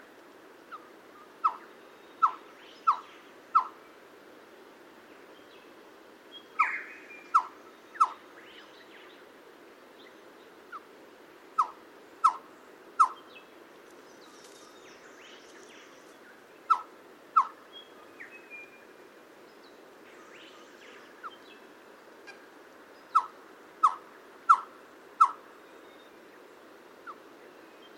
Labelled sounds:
Yellow-throated Honeyeater (Nesoptilotis flavicollis)